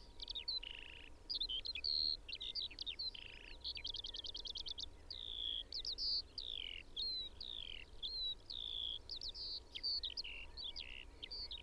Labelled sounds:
Eurasian Skylark (Alauda arvensis)
- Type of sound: song